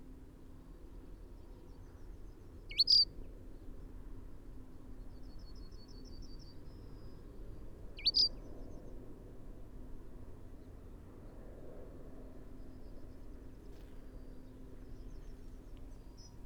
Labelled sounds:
Dunnock (Prunella modularis)
- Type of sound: song
- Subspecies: occidentalis
- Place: Ryedale District (near Helperthorpe), North Yorkshire, England, United Kingdom
- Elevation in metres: 90
- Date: 2022-03-09 07:36